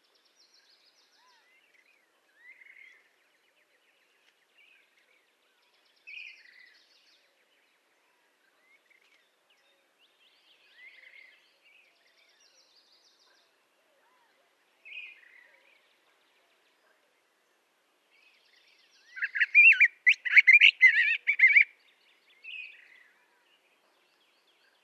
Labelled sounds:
Curve-billed Thrasher (Toxostoma curvirostre)
- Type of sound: song